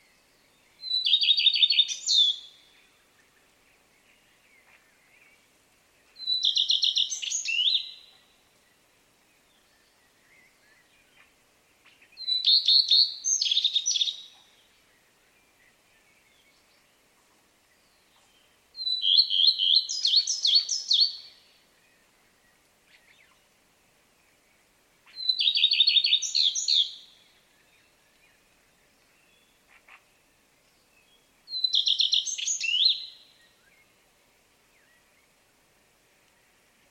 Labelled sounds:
Common Redstart (Phoenicurus phoenicurus)
- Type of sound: song